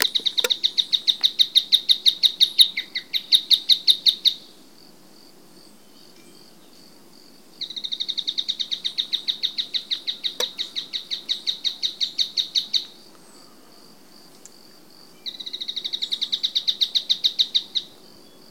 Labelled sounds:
Silvery-fronted Tapaculo (Scytalopus argentifrons)
- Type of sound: song
- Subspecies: chiriquensis
- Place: Cerro Colorado, Comarca Ngobe-Bugle (formerly Chiriqui province), Panama
- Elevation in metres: 1600
- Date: 2019-07-09 10:00